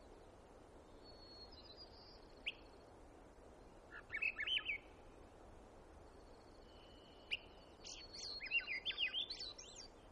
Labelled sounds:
Swainson's Thrush (Catharus ustulatus)
- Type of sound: song